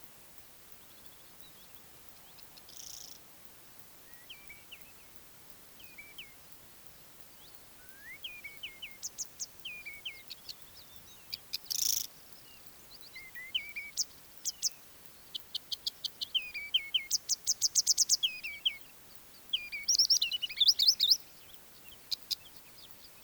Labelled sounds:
Whinchat (Saxicola rubetra)
- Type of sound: imitation, song, mimicry/imitation
- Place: South Lakeland District (near Burneside), Cumbria, England, United Kingdom
- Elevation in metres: 300
- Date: 2022-06-01 05:00